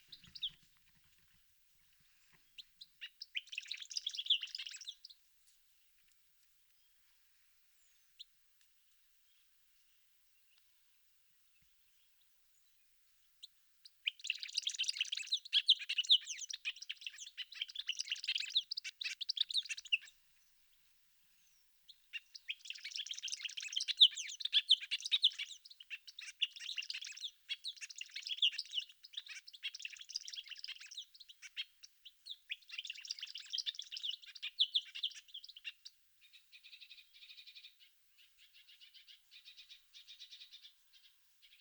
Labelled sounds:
Elegant Euphonia (Chlorophonia elegantissima)
- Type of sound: song